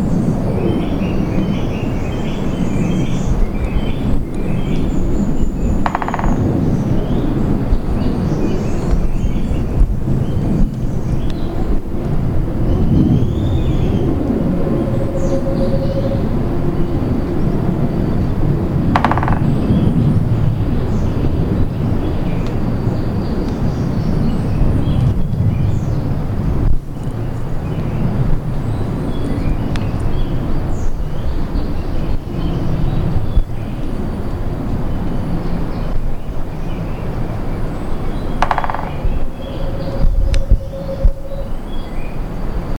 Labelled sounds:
Guayaquil Woodpecker (Campephilus gayaquilensis)
- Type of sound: drumming